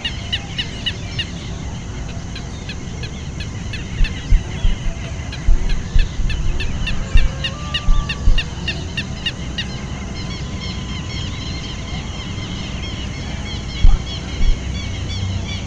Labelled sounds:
Southern Lapwing (Vanellus chilensis)